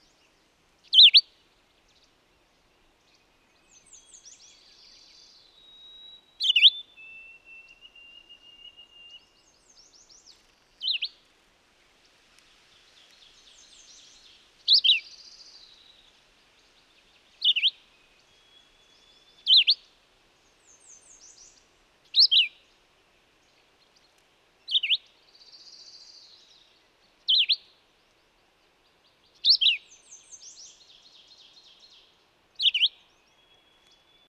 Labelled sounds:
Philadelphia Vireo (Vireo philadelphicus)
- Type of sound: song